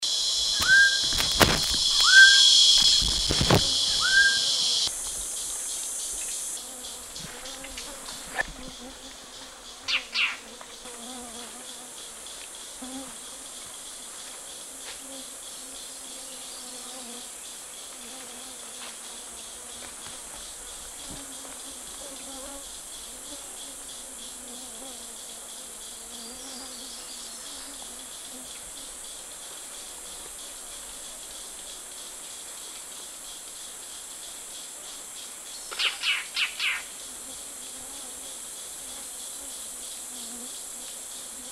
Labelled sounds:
White-headed Vanga (Artamella viridis)
- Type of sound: song
- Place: Ankarafantsika National Park, Mahajanga Province, Madagascar
- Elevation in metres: 110
- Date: 2013-12-03 05:30